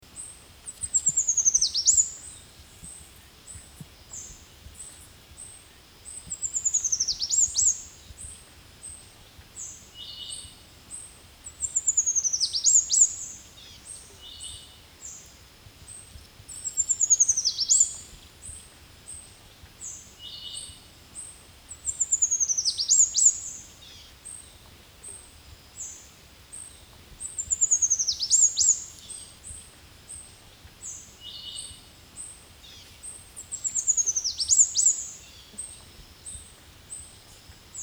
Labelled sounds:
Choco Vireo (Vireo masteri)
- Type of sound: song
- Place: Mashpi Road, Pichincha, Ecuador
- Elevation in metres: 1300
- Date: 2010-11-01 16:00